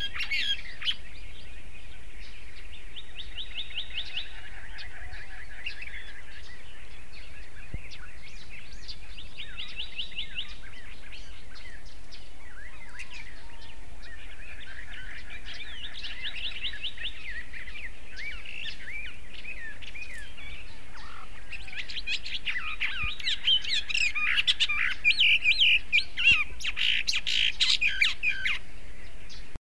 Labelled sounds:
Grey Thrasher (Toxostoma cinereum)
- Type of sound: song